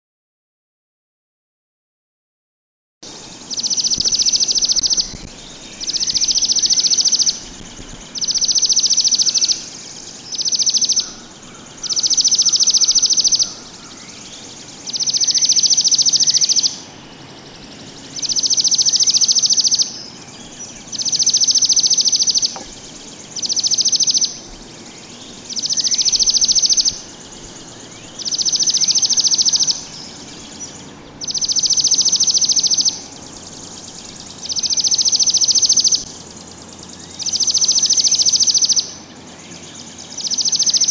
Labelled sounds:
Chipping Sparrow (Spizella passerina)
- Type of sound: song
- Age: adult
- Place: Jamestown, Chautauqua County, New York, United States
- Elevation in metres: 480
- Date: 2020-06-04 05:00
- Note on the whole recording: 2 Birds, Very short intervals, first time I've witnessed this. High Pass filter at 250hz. Background Species: Northern Cardinal, American Crow, Black-capped Chickadee